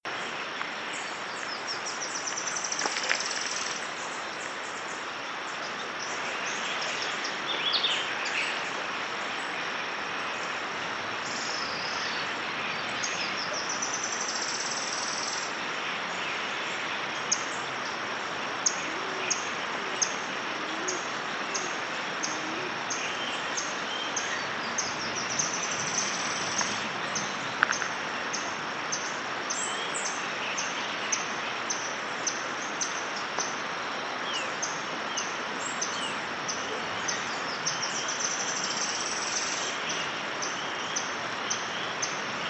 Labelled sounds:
Ash-winged Antwren (Euchrepomis spodioptila)
- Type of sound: song
- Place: Mirador de Lumbaqui, Sucumbios, Ecuador
- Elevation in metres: 870
- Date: 2012-02-13 8:30
- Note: In a big canopy flock. Responded to playback by singing back but didn't come into view. First record south of rio Aguarico and also a bit higher than range given in Birds of Ecuador